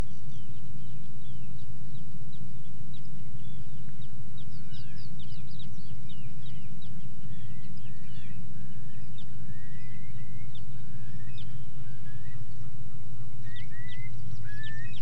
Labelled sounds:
Eurasian Curlew (Numenius arquata)
- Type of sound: flight call
- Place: Tacumshane, Wexford, County Wexford, Ireland
- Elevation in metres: 0
- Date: 2022-06-14 07:30